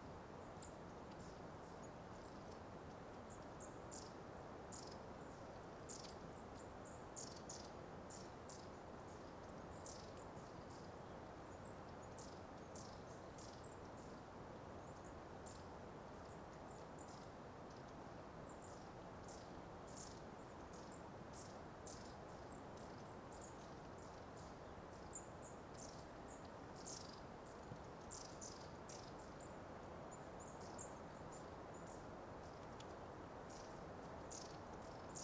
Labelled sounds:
Long-tailed Tit (Aegithalos caudatus)